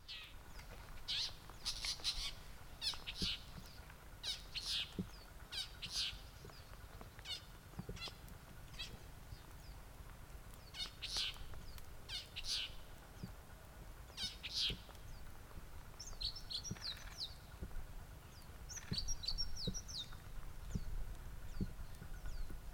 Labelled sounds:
Burmese Shrike (Lanius collurioides)
- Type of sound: song